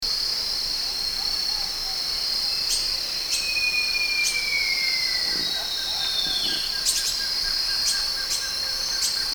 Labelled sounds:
Great Jacamar (Jacamerops aureus)
- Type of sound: call, song
- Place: Extrema, Peru
- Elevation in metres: 260
- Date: 2019-08-19 07:09
- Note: long whisle, we tried to get it respond but it did not . Probably it is Great Jacamar, we saw and heard this species later more clearly